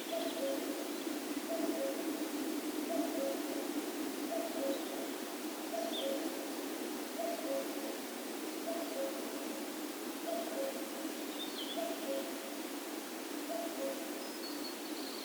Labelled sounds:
Common Cuckoo (Cuculus canorus)
- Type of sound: song